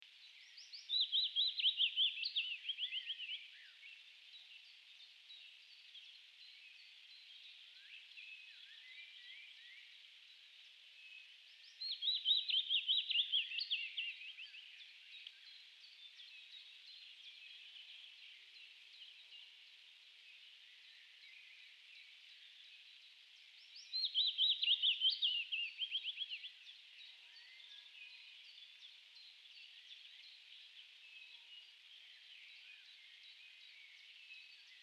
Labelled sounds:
Willow Warbler (Phylloscopus trochilus)
- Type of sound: song
- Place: Perlacher Forst, Oberbayern, Bayern, Germany
- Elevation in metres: 550